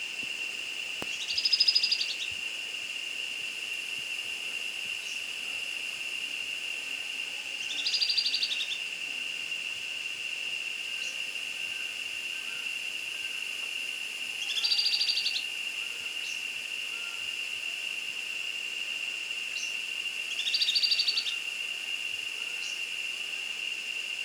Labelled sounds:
Blue-crowned Manakin (Lepidothrix coronata)
- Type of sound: call
- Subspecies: velutina
- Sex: female
- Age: adult
- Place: Carara NP Loop trail, Costa Rica
- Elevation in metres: 90
- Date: 2024-02-11 09:30